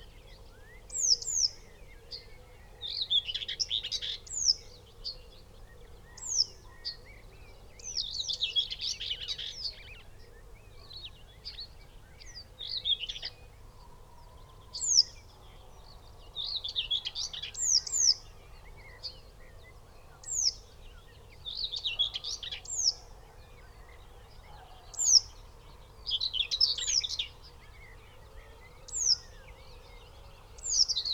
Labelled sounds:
Western Yellow Wagtail (Motacilla flava)